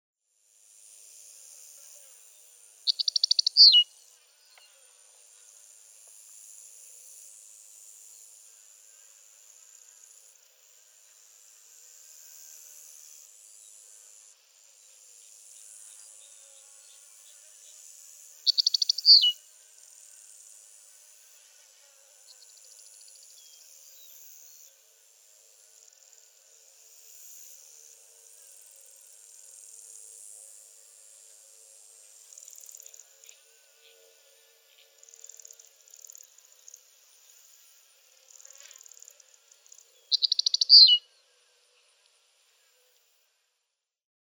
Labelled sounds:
Eastern Meadowlark (Sturnella magna)
- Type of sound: call
- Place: River Lakes Conservation Area near Viera, Brevard Co, Florida, United States
- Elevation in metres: 0
- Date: 2013-07-29 10:29